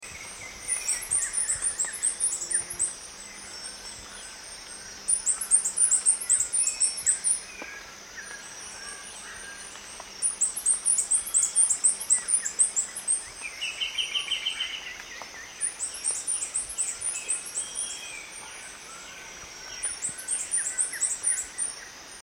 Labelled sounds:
Orange-billed Sparrow (Arremon aurantiirostris)
- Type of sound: song
- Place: Cana, Darien Province, Panama
- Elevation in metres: 500
- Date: 2009-06-29 11:30